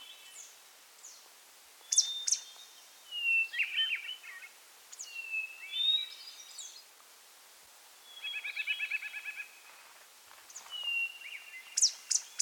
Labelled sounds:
Hermit Thrush (Catharus guttatus)